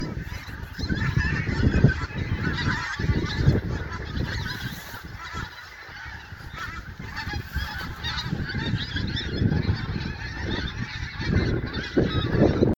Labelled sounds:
Pink-footed Goose (Anser brachyrhynchus)
- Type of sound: flight call
- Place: Great Britain (near Hunmanby), North Yorkshire, England, United Kingdom
- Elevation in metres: 60
- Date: 2020-12-08 13:30